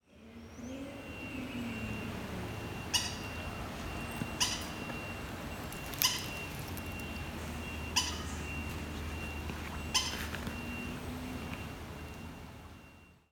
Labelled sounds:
Cooper's Hawk (Accipiter cooperii)
- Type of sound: call
- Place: Twin Lakes Open Space, Boulder Cty, Colorado, United States
- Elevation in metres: 1600
- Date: 2020-05-18 9:18